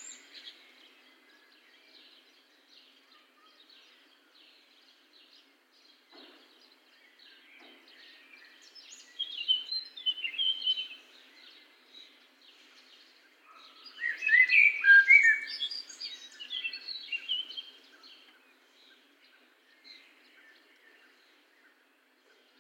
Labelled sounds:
Common Blackbird (Turdus merula)